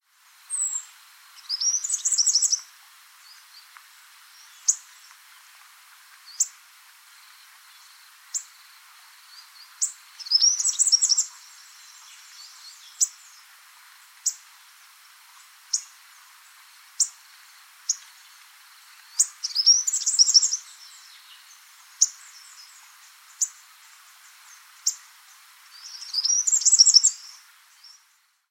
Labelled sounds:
Southern Double-collared Sunbird (Cinnyris chalybeus)
- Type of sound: song
- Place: Near Port Alfred, Eastern Cape, South Africa
- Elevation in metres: 90
- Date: 2018-03-04 08:09
- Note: Bird calling from tree top, answered by another